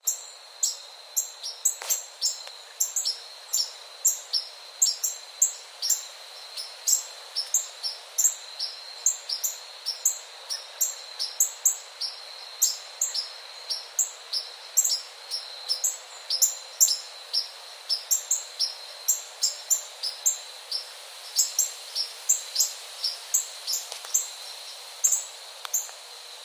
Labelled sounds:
Northern Cardinal (Cardinalis cardinalis)
- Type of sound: alarm call, call
- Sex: female, male
- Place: Dover, Kent County, Delaware, United States
- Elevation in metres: 10
- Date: 2016-10-29 17:30
- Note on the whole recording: Male and female giving alarm calls directly above me. White-throated sparrow calling as well. Filtered and amplified